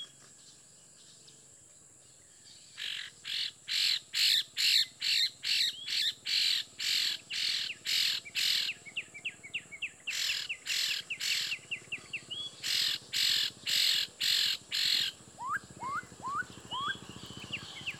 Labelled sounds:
Black-capped Donacobius (Donacobius atricapilla)